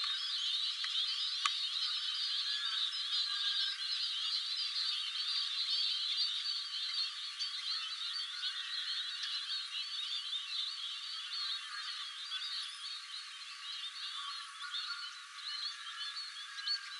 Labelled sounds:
White-headed Munia (Lonchura maja)